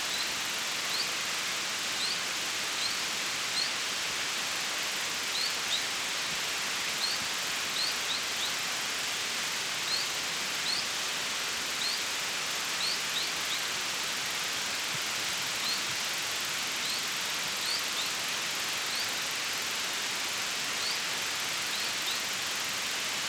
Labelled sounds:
Salvadori's Antwren (Myrmotherula minor)